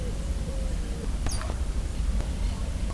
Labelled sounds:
Blue-tufted Starthroat (Heliomaster furcifer)
- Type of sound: flight call
- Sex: female
- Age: adult
- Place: Sede campestre da ADUFG, Hidrolândia, Goiás, Brazil
- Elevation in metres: 750
- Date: 2023-06-24 7:07
- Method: in the hand